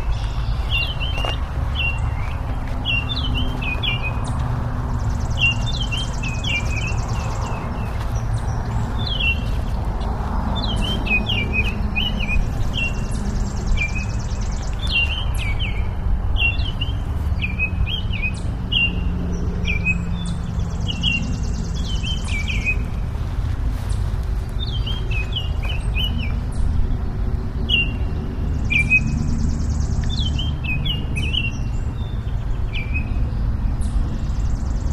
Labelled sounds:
Baltimore Oriole (Icterus galbula)
- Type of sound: song